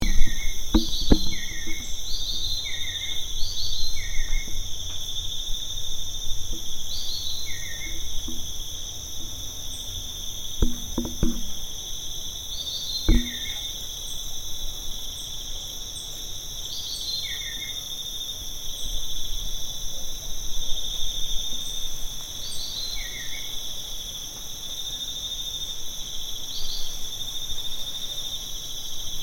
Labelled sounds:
White-breasted Wood Wren (Henicorhina leucosticta)
- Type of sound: song
- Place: Ebéjico, Antioquia, Colombia
- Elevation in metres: 1100
- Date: 2017-06-30 10:00
- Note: I heard a male into vegetation on forest edge near a creek. Recording distance was probably 20 meters?